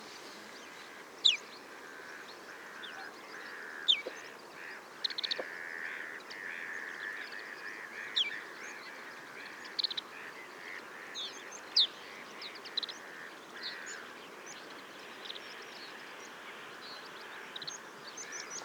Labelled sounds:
Lapland Longspur (Calcarius lapponicus)
- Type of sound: call, flight call
- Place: Baie d'Authie, France
- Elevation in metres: 0
- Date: 2020-10-18 07:30